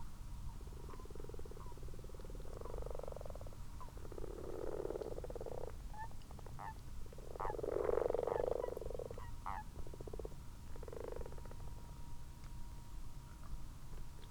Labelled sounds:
Common Frog (Rana temporaria)
- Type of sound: advertisement call